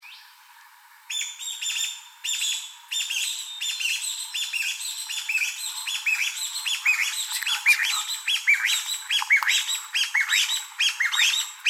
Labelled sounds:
Chinese Bamboo Partridge (Bambusicola thoracicus)
- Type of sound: song
- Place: Danxia Mountain, Shaoguan, Guangdong Province, China
- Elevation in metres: 220
- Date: 2023-04-01 8:00
- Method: in the hand